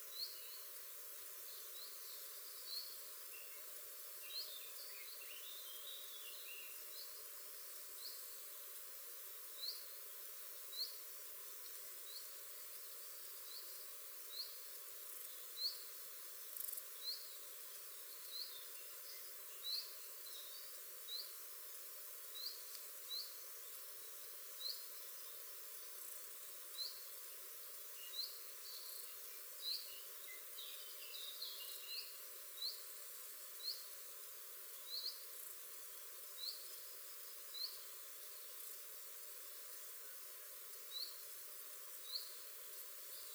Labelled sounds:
Common Chiffchaff (Phylloscopus collybita)